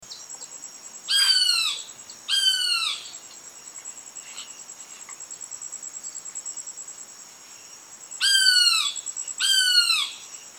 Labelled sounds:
Rufous-winged Woodpecker (Piculus simplex)
- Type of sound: call
- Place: La Selva biological station, Heredia, Costa Rica
- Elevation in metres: 60
- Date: 2019-02-01